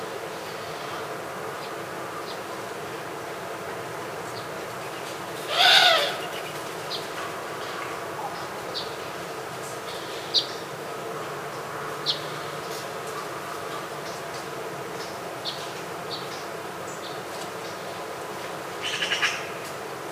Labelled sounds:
Common Redpoll (Acanthis flammea)
- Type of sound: flight call
- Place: Montpellier, Hérault, Occitanie, France
- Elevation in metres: 40
- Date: 2023-12-04 09:41